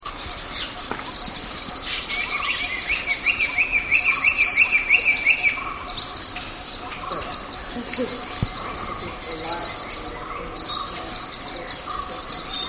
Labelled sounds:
Malabar Woodshrike (Tephrodornis sylvicola)
- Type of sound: song
- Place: Thattekad, Ernakulam, Kerala, India
- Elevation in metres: 40
- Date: 2016-01-16 09:00